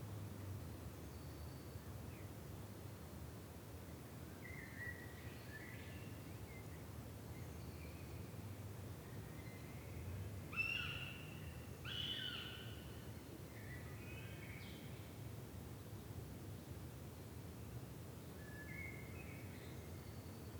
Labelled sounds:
Northern Goshawk (Accipiter gentilis)